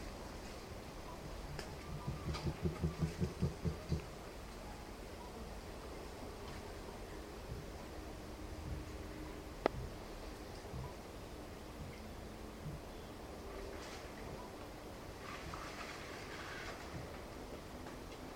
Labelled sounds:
Southern Cassowary (Casuarius casuarius)
- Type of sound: alarm call
- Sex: female
- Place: Cassowary House, Kuranda, Queensland, Australia
- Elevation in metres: 360
- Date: 2016-05-13 08:30
- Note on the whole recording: The male was reacting to the presence of a newly arrived female, very anxious about her arriving here; this type of call is given when chicks are very small, as well as when alarmed in this sort of situation. It is very deep toned and grunting, best listened to through headphones, he calls some 9 times in the cut, with very short preamble grunts in a couple of cases. The female was calling for him yesterday, a higher pitched less grunting version, but I missed the chance to tape her, getting female calls is extremely challenging as they are so infrequent. The first few seconds are in mono due to a longstanding tape fault I have as yet been unable to get fixed